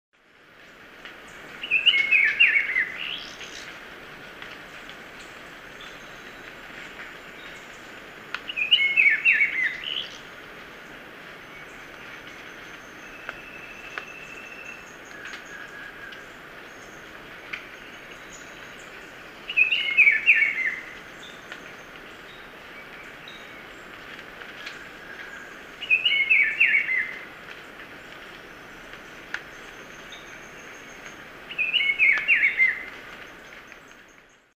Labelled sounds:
Black-billed Peppershrike (Cyclarhis nigrirostris)
- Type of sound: songs
- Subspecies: atrirostris
- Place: Esmeraldas: Río Negro Chico, S of Alto Tambo, Ecuador
- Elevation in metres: 1100